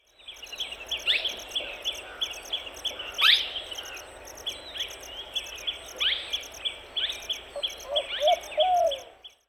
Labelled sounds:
Plum-headed Parakeet (Psittacula cyanocephala)
- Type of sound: call
- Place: Chitwan (near Ratnanagar), Narayani, Central Region, Nepal
- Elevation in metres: 190
- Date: 2012-03-29 16:00